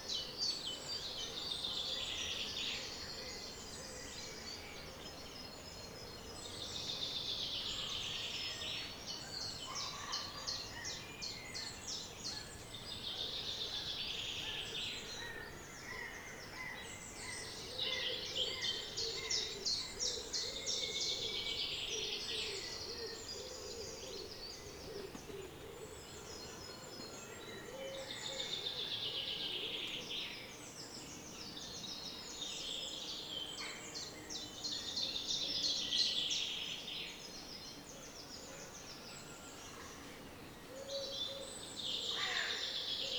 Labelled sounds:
Stock Dove (Columba oenas)
- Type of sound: song